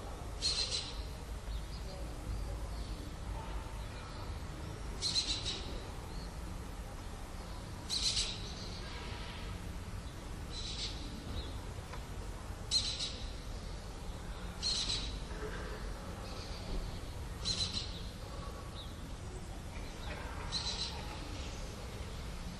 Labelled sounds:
Lesser Kestrel (Falco naumanni)
- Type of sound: flight call